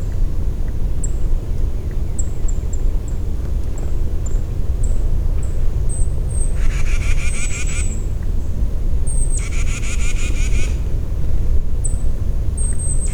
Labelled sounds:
Carolina Chickadee (Poecile carolinensis)
- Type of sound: call